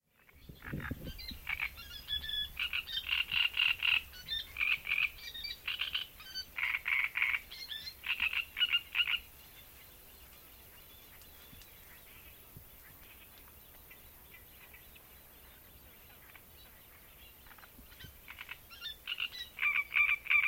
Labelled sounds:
Great Reed Warbler (Acrocephalus arundinaceus)
- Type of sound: song
- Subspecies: zarudnyi
- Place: İle awdanı, Almatı oblısı, Kazakhstan
- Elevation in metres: 650
- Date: 2017-07-03 11:30
- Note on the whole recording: Common in reedbeds around large pond. Singing close by and also seen, and other birds seen, apparently feeding juveniles, in rank vegetation. Location on map is approximate